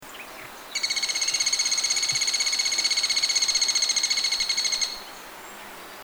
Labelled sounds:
Rufous-bellied Woodpecker (Dendrocopos hyperythrus)
- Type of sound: call
- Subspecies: subrufinus
- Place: Nadezhdinskiy rayon, Primorskiy kray, Russian Federation
- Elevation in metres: 170
- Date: 2016-05-28 19:00